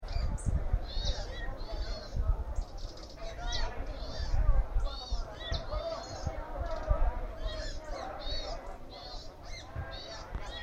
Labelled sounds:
Masked Gnatcatcher (Polioptila dumicola)
- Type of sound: call
- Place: Villa Carlos Paz, Santa María, Córdoba, Argentina
- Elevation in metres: 700
- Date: 2018-05-21 12:54